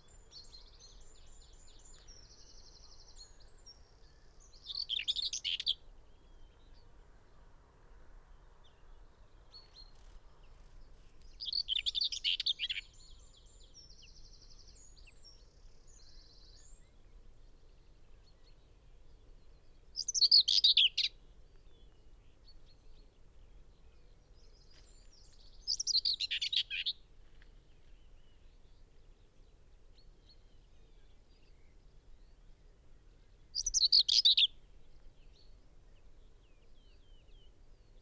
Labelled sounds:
Common Whitethroat (Curruca communis)
- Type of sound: song